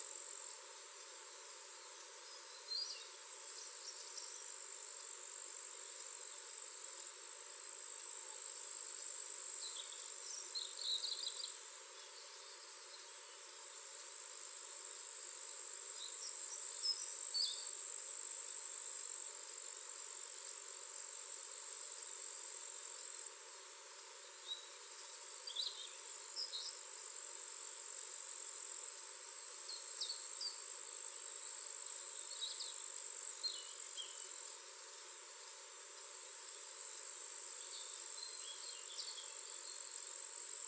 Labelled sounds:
European Robin (Erithacus rubecula)
- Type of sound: song